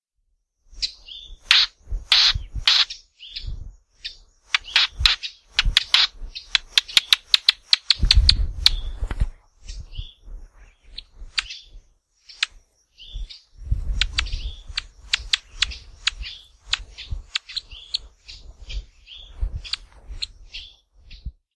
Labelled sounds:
Brown Bush Warbler (Locustella luteoventris)
- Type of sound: call
- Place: Mount Victoria, Myanmar
- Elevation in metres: 1800
- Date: 2012-12-10 09:00